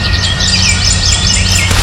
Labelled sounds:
Prothonotary Warbler (Protonotaria citrea)
- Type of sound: song
- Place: Ontario, Holiday Beach Conservation Area, Canada
- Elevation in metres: 180
- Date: 2020-05-03 06:23